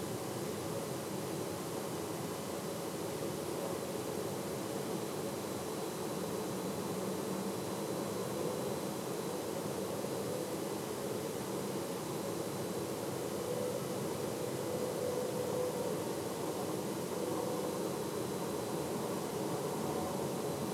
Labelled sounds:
Tawny Owl (Strix aluco)
- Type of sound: call